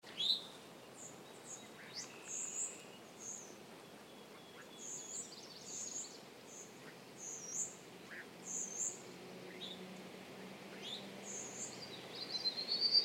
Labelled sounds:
Prairie Warbler (Setophaga discolor)
- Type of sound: song
- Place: Richford, Tioga County, New York, United States
- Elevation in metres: 550
- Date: 2020-05-30 08:00